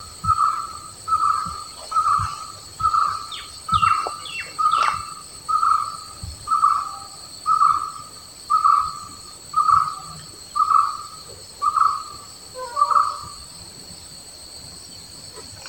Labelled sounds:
White-cheeked Barbet (Psilopogon viridis)
- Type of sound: call
- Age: adult
- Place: Bodinayakanur, Theni, Tamil Nadu, India
- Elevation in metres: 360
- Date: 2021-04-09 18:00